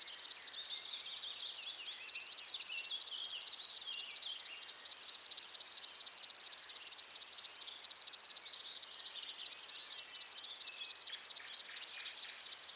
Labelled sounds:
River Warbler (Locustella fluviatilis)
- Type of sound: song